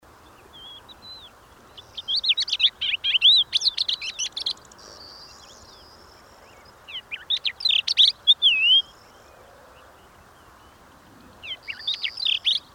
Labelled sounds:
Thekla's Lark (Galerida theklae)
- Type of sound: song
- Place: Segrià (near Aspa), Lleida, Catalunya, Spain
- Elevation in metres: 260
- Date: 2024-03-30 10:00